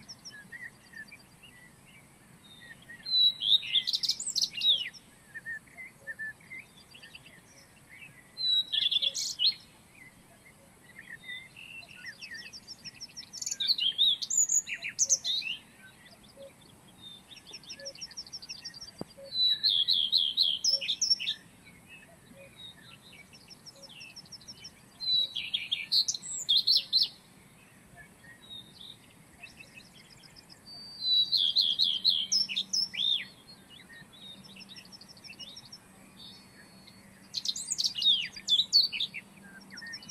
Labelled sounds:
Common Redstart (Phoenicurus phoenicurus)
- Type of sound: song